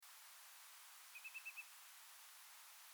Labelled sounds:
Eurasian Whimbrel (Numenius phaeopus)
- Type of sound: flight call, nocturnal flight call
- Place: Otegem, Belgium
- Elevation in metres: 30
- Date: 2023-08-21 00:28